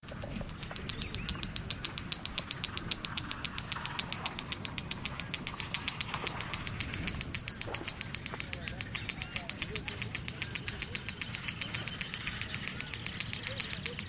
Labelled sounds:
Wren-like Rushbird (Phleocryptes melanops)
- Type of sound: beak sound
- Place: Campos Verdes, Laguna, Santa Catarina, Santa Catarina, Brazil
- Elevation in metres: 0
- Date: 2013-09-29 14:30
- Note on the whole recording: No cut